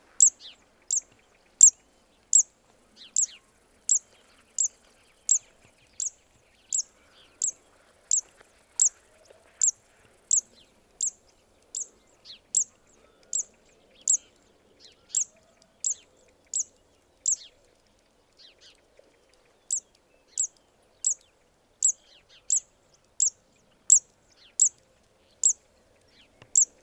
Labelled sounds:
Zitting Cisticola (Cisticola juncidis)
- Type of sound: song
- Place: Wetteraukreis (near Reichelsheim (Wetterau)), Darmstadt, Hessen, Germany
- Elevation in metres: 120
- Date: 2019-07-07 11:30